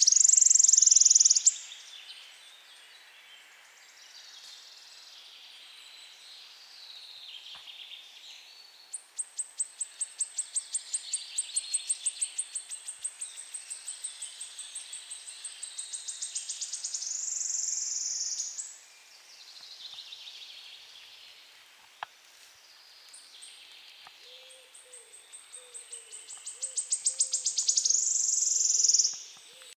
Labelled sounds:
Wood Warbler (Phylloscopus sibilatrix)
- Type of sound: song